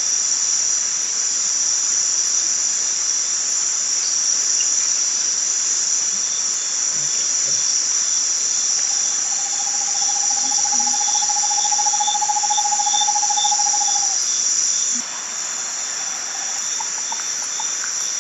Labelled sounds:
Black-capped Screech Owl (Megascops atricapilla)
- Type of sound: song